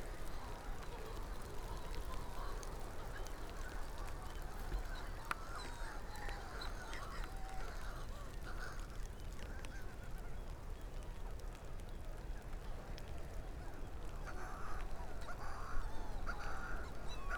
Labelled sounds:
Manx Shearwater (Puffinus puffinus)
- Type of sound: call